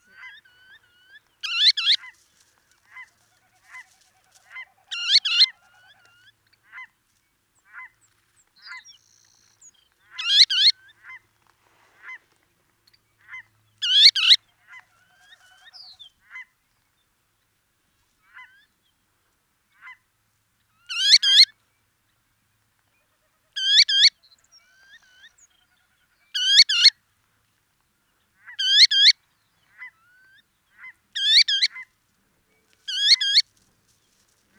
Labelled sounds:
Stilt Sandpiper (Calidris himantopus)
- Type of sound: call